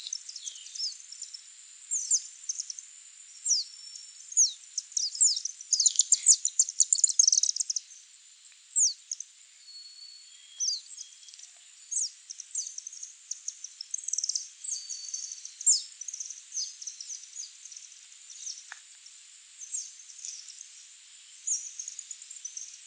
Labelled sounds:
Band-rumped Swift (Chaetura spinicaudus)
- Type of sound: flight call
- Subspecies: aetherodroma
- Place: Luis Vargas Torres (Cab. en Playa de Oro) (near Playa de Oro), Eloy Alfaro, Esmeraldas, Ecuador
- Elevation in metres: 90
- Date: 2019-11-07 16:00